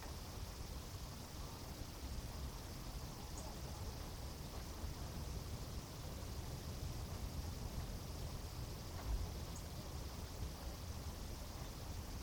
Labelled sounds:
Little Bunting (Emberiza pusilla)
- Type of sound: call
- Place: Sangachoeling, West Sikkim, Sikkim, India
- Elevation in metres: 2200
- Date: 2016-02-18 09:05